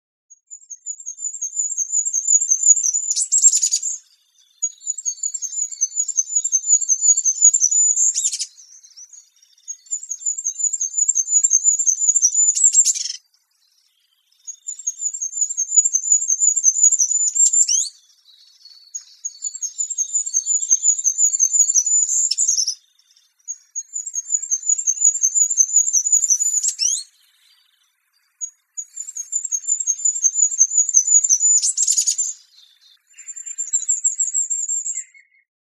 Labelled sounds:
Goldcrest (Regulus regulus)
- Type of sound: song
- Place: Laarne, East Flanders, Flemish Region, Belgium
- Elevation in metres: 10
- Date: 2007-03-30 15:00